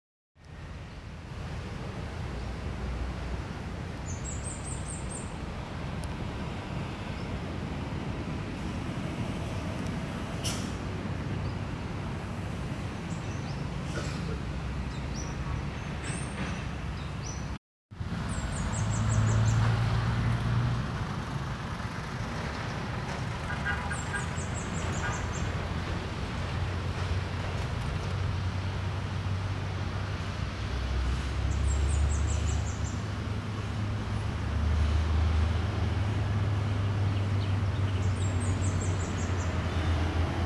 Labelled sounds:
Scarlet-backed Flowerpecker (Dicaeum cruentatum)
- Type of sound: song
- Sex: male
- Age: adult
- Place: Sumatra, Kabupaten Pelalawan, Riau, Indonesia
- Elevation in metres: 30
- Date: 2021-12-06 09:30
- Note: On public space. Parking lot about 50 m from main road. A glimpse of passing Anthreptes malaccensis can be heard as well